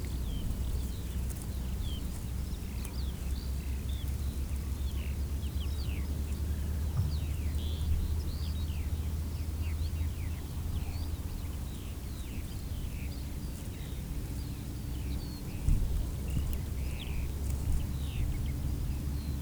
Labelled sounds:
Eurasian Skylark (Alauda arvensis)
- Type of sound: song